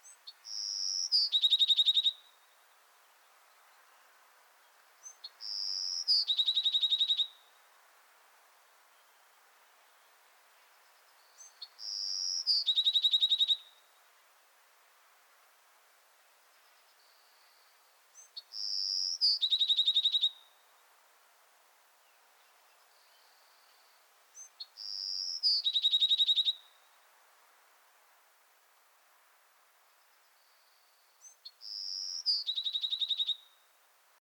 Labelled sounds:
Bewick's Wren (Thryomanes bewickii)
- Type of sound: song